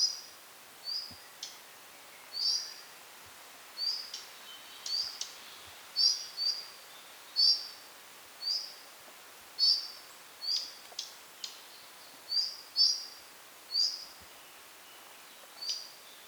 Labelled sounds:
Semicollared Flycatcher (Ficedula semitorquata)